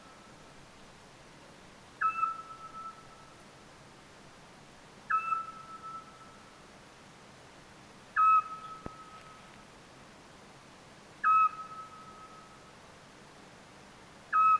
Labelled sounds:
Eurasian Scops Owl (Otus scops)
- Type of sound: song